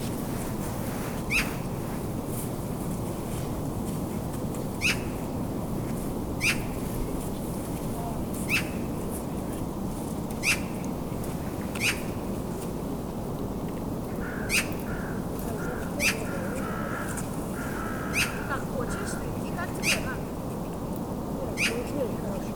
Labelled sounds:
Eurasian Magpie (Pica pica)
- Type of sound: call